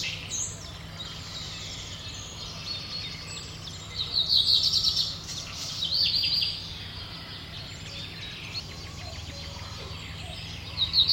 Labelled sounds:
Common Redstart (Phoenicurus phoenicurus)
- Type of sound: song